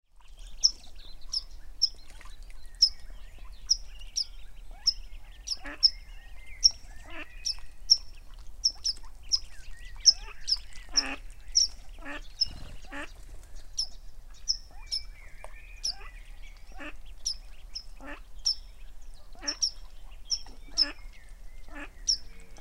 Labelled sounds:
Meadow Pipit (Anthus pratensis)
- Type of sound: alarm call
- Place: Lümanda vald, Saaremaa, Estonia
- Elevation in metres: 0
- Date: 2017-05-30 21:42